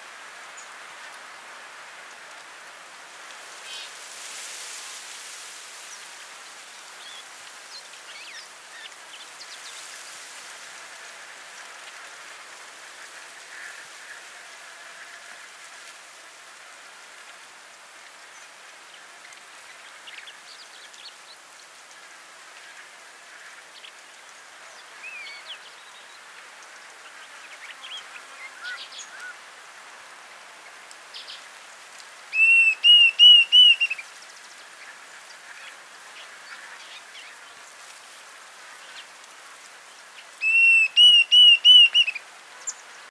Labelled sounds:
Diederik Cuckoo (Chrysococcyx caprius)
- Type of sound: song